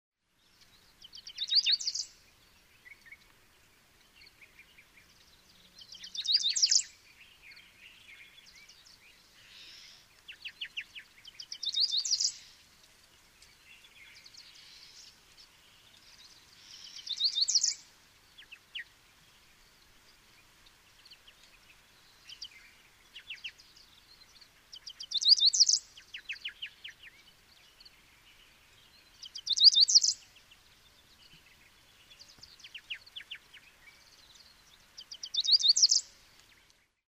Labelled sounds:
Cinnamon-breasted Bunting (Emberiza tahapisi)
- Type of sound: song
- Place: Ayn Hamran, Dhofar Governorate, Oman
- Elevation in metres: 110
- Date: 2023-01-25 7:00